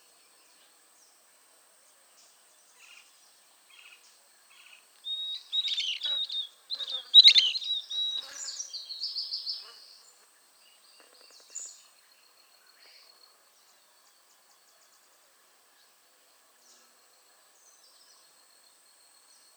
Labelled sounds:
Northern Beardless Tyrannulet (Camptostoma imberbe)
- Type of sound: call